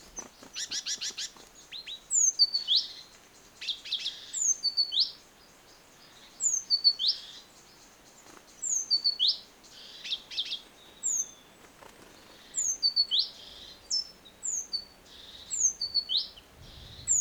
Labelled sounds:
Great Tit (Parus major)
- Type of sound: call